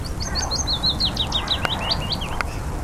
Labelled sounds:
Willow Warbler (Phylloscopus trochilus)
- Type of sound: song
- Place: Antwerpen, Antwerpen, Vlaams Gewest, Belgium
- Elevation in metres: 0
- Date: 2015-04-11 15:00